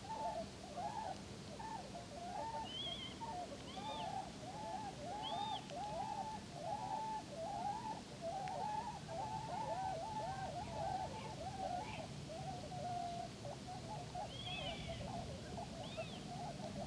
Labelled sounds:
Tundra Swan (Cygnus columbianus)
- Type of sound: nocturnal flight call